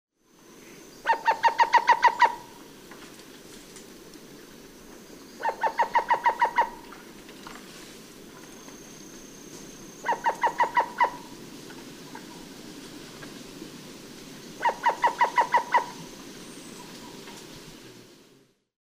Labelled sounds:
Red-fronted Coua (Coua reynaudii)
- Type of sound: call
- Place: Ranomafana National Park, Fianarantsoa, Madagascar
- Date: 2012-10-21 12:00
- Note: Bubble call